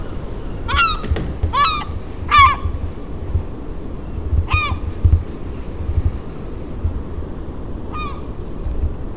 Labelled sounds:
European Herring Gull (Larus argentatus)
- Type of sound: flight call, nocturnal flight call
- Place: Great Britain (near Hunmanby), North Yorkshire, England, United Kingdom
- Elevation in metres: 60
- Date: 2021-02-20 18:50
- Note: Calls from a small tight flock after dark